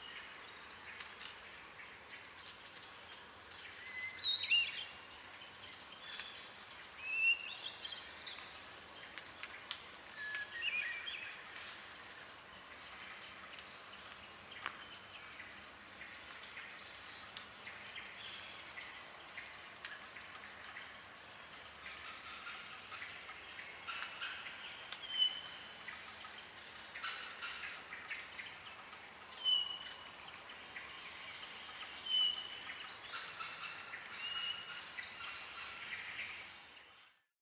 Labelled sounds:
Hermit Thrush (Catharus guttatus)